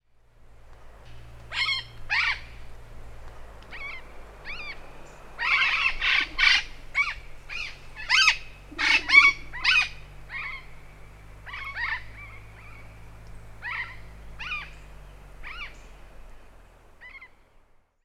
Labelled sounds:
Yellow-eared Parrot (Ognorhynchus icterotis)
- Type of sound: call
- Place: Alto de Ventanas, Colombia
- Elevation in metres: 2850